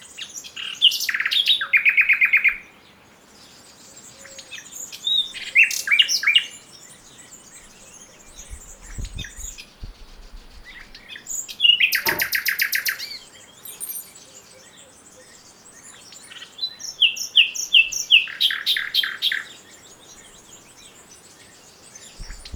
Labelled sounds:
Common Nightingale (Luscinia megarhynchos)
- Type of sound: song